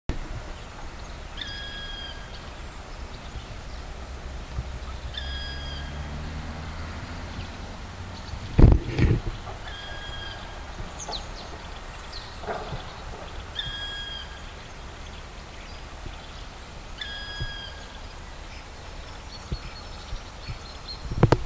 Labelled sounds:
Black Woodpecker (Dryocopus martius)
- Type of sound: call
- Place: Botz-en-Mauges, Maine-et-Loire, Pays de la Loire, France
- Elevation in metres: 70
- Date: 2013-11-29 09:00